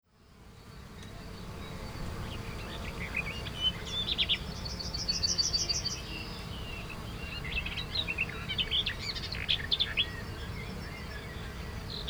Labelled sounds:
Garden Warbler (Sylvia borin)
- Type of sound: call, song
- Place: Naturpark Stromberg-Heuchelberg, Baden-Württemberg, Germany
- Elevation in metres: 300
- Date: 2015-05-12
- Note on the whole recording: Hidden in brush, height about 2,50m. At 6:16 descending a bit, then starts displaying (wings stretched out, underwings turned forward, rapid wingbeats), now different quality of song. Hedge row, surrounded by fields, early evening